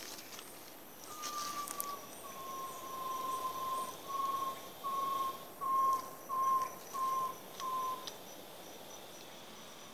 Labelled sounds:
Black Tinamou (Tinamus osgoodi)
- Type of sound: song
- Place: V/ San Martin Mocoa, Putumayo, Colombia
- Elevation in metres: 1200
- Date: 2016-12-02 14:30
- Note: El ejemplar sólo realizó 3 cantos en un intervalo de 3 minutos cada uno. el individuo se encontraba en el suelo vegetación secundaria y terreno laderoso